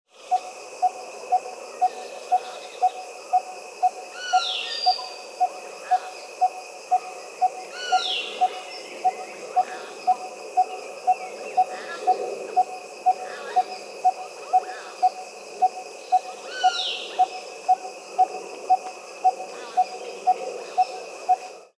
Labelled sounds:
Malabar Barbet (Psilopogon malabaricus)
- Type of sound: song
- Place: Thattekad Bird Sanctuary--Urulanthanni, Idukki County, Kerala, India
- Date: 2017-04-11 10:00